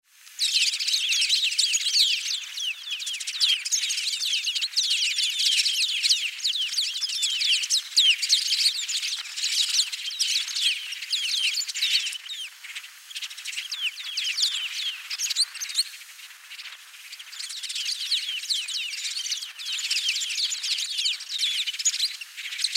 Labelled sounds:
Brown-and-yellow Marshbird (Pseudoleistes virescens)
- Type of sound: song
- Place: San Cayetano, Buenos Aires, Argentina